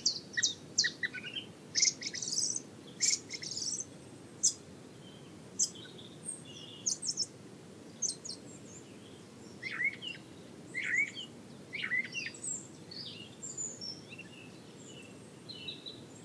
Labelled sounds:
Song Thrush (Turdus philomelos)
- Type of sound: song